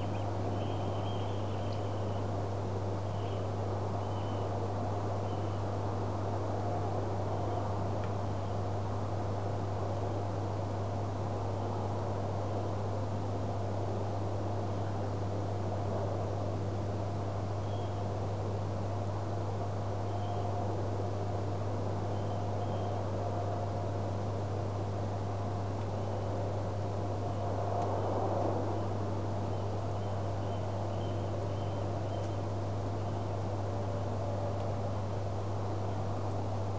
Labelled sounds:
Eurasian Oystercatcher (Haematopus ostralegus)
- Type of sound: nocturnal flight call